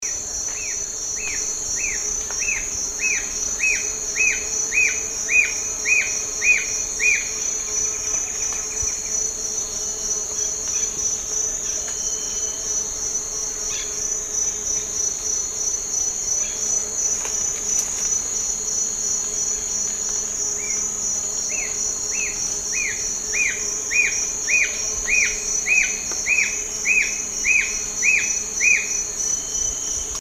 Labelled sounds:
Brown Nunlet (Nonnula brunnea)
- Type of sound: song
- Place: Allpahuayo-Mishana reserve, Peru